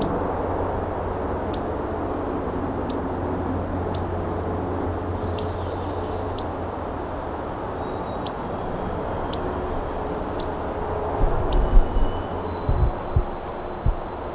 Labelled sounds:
White-throated Sparrow (Zonotrichia albicollis)
- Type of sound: song